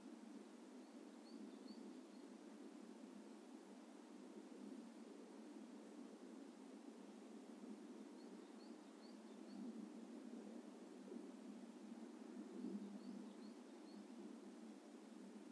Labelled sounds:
Coal Tit (Periparus ater)
- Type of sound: call
- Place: Bobingen / Schwettinger -in Bayern, Germany
- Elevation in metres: 516
- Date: 2020-11-02